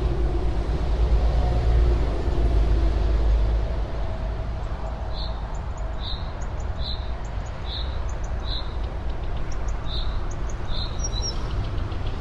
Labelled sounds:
Blyth's Reed Warbler (Acrocephalus dumetorum)
- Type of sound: song